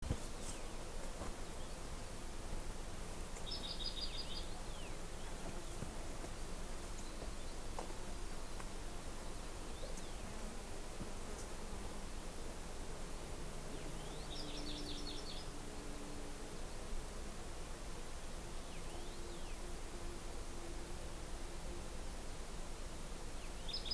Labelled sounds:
Dusky Warbler (Phylloscopus fuscatus)
- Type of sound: song
- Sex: male
- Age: adult
- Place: Khonuu, Momskiy Natsional'nyy Ulus, Sakha Republic, Russian Federation
- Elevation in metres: 200
- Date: 2021-06-05 09:30